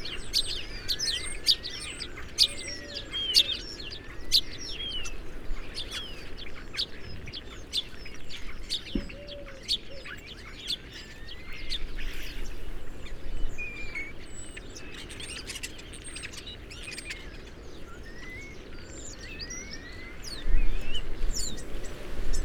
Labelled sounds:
Common Starling (Sturnus vulgaris)
- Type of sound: call